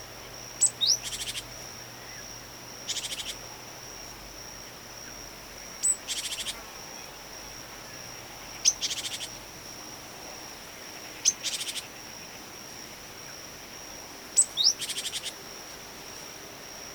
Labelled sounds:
Great Tit (Parus major)
- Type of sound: song